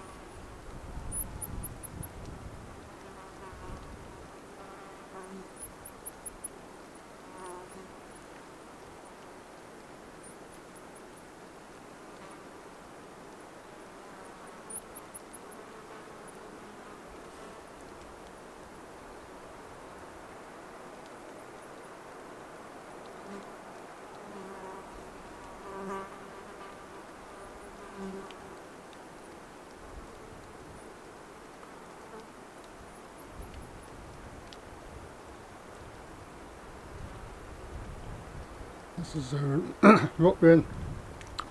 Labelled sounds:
New Zealand Rockwren (Xenicus gilviventris)